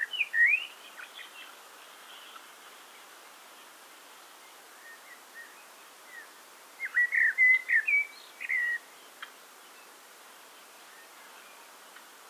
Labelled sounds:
Common Blackbird (Turdus merula)
- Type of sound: song